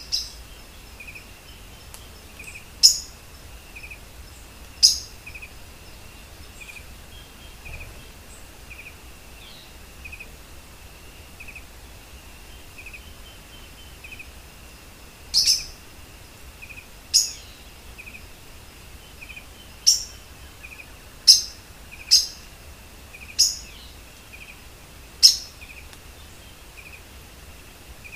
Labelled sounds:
Rufous-breasted Leaftosser (Sclerurus scansor)